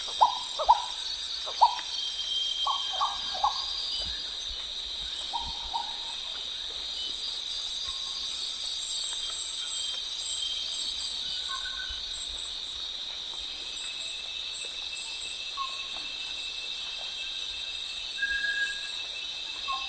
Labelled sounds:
Dulit Frogmouth (Batrachostomus harterti)
- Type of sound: call